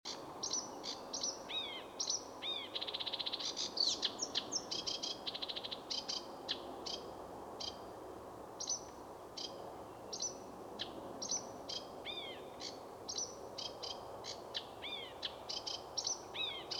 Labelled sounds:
Sedge Warbler (Acrocephalus schoenobaenus)
- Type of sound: song
- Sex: male
- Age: adult
- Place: Great Britain, Highland Council, Scotland, United Kingdom
- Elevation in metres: 240
- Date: 2020-05-06 22:54